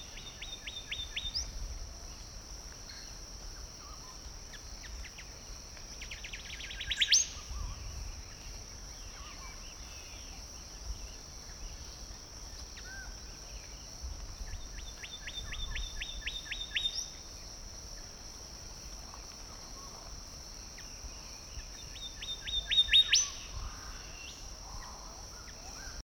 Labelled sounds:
White-bellied Whistler (Pachycephala leucogastra)
- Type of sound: song